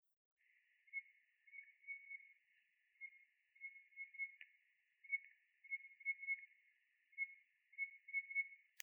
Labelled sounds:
Crested Bellbird (Oreoica gutturalis)
- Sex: male
- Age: adult
- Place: Galena Bridge Rest Area, Ajana, Shire of Northampton, Western Australia, Australia
- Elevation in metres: 190
- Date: 2020-07-19 13:00